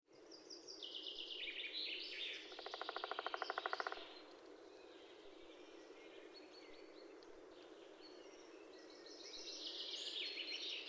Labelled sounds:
Eurasian Three-toed Woodpecker (Picoides tridactylus)
- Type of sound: drumming
- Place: Tivedens National Park, Västergötland, Sweden
- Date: 2008-04-19